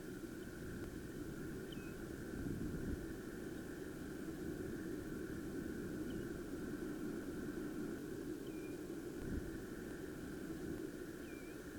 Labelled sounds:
Common Redshank (Tringa totanus)
- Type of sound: nocturnal flight call
- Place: Hœdic, Morbihan, Bretagne, France
- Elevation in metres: 10
- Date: 2020-05-07 23:30
- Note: J'hésite entre Chevalier gambette ou Chevalier aboyeur . Mais peut être qu'il ne s'agit ni de l'un ni de l'autre